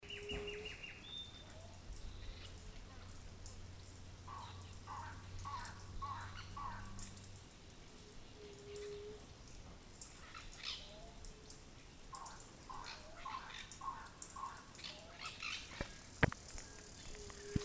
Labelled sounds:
Elegant Trogon (Trogon elegans)
- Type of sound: call
- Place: La Venta del Sur, Francisco Morazán, Honduras
- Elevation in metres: 750
- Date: 2016-04-02 09:00